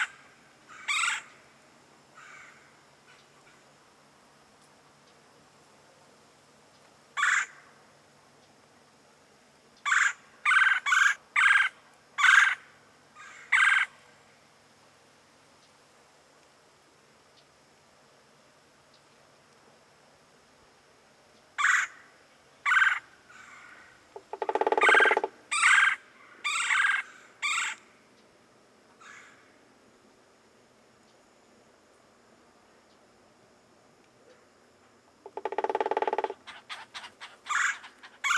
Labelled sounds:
Red-bellied Woodpecker (Melanerpes carolinus)